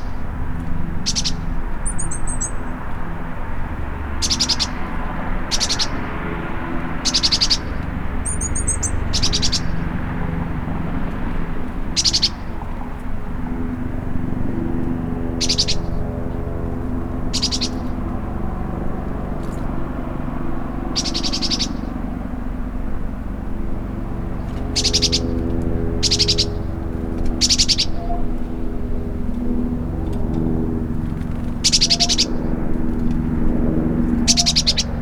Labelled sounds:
Black-capped Chickadee (Poecile atricapillus)